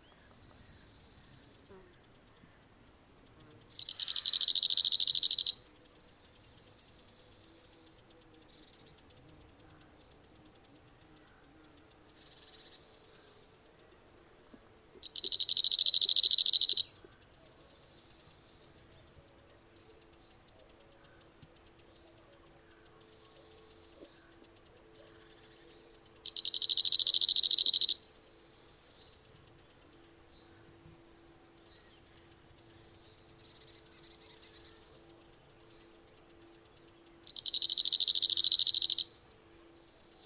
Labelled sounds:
Cirl Bunting (Emberiza cirlus)
- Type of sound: song